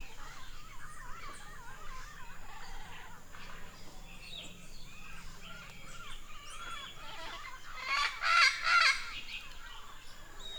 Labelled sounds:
Yellow-crowned Amazon (Amazona ochrocephala)
- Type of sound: song
- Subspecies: ochrocephala
- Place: Comunidad Mapoy, Tame, Arauca, Colombia
- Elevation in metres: 198
- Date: 2015-04-03 17:20
- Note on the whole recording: Two birds perched. ID accurancy: 100%. Habitat: Pasture with dispersed trees. Distance to mic: 10 m. Tascam DR-100MKII, Sennheiser ME66. Reference: 150403_2309